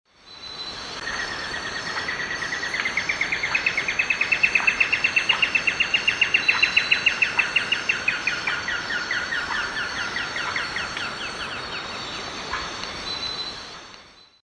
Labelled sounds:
Plain-brown Woodcreeper (Dendrocincla fuliginosa)
- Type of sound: song
- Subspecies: neglecta
- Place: Sucumbíos: Pañacocha, left (n) bank Río Napo, Ecuador
- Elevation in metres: 230